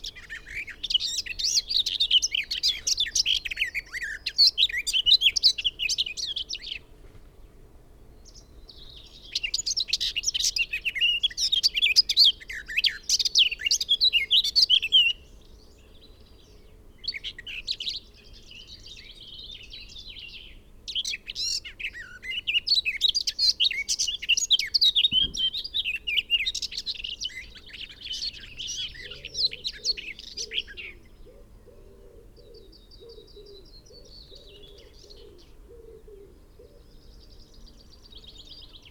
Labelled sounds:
Garden Warbler (Sylvia borin)
- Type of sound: song